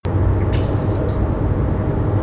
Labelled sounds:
Common Blackbird (Turdus merula)
- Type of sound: alarm call
- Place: Châlons-en-Champagne, Marne, Grand Est, France
- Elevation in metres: 80
- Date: 2018-09-26 06:00